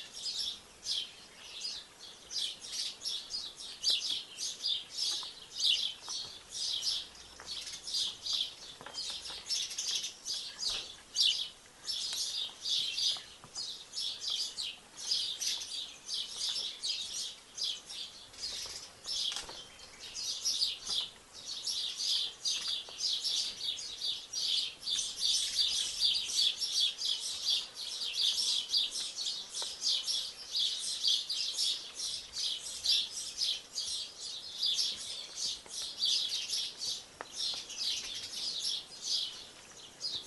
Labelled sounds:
House Sparrow (Passer domesticus)